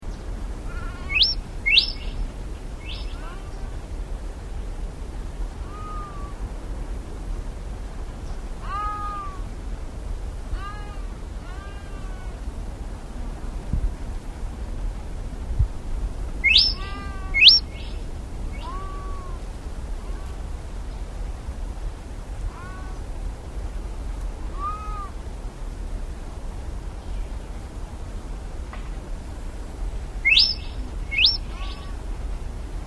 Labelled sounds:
Andean Tinamou (Nothoprocta pentlandii)
- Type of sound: song
- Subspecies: pentlandii
- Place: Quebrada Mojón, Cochabamba, Bolivia
- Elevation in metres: 3300
- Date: 1992-09-03 12:00
- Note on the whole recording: Three birds. And sheep